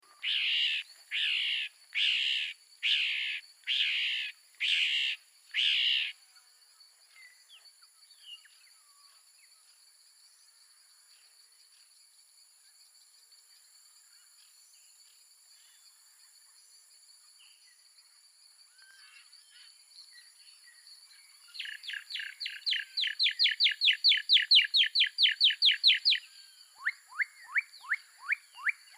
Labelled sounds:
Black-capped Donacobius (Donacobius atricapilla)
- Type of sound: call, duet, song
- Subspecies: albovittatus
- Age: adult
- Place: Barba Azul Nature Reserve, Beni, Bolivia
- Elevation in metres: 150
- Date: 2021-11-12 16:59
- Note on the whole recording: interval shortened at 1:45 and 1:52; 1-2 m up in brushy, wet marsh edge